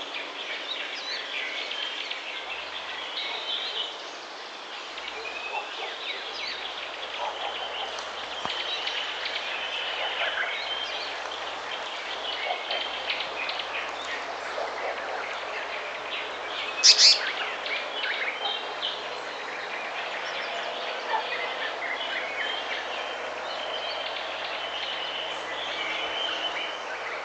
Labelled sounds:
African Paradise Flycatcher (Terpsiphone viridis)
- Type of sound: call